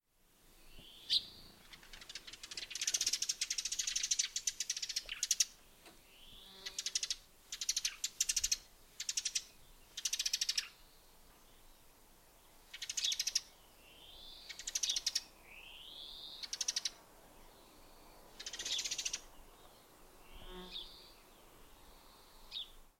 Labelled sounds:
Eurasian Tree Sparrow (Passer montanus)
- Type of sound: call
- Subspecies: montanus
- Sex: female, male
- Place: Järveküla, Tarvastu Parish, Viljandi County, Estonia
- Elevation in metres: 50
- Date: 2017-07-09 06:00